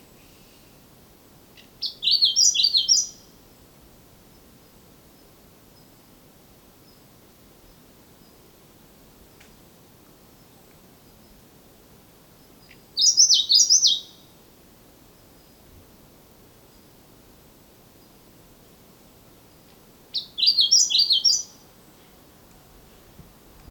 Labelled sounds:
Alström's Warbler (Phylloscopus soror)
- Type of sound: song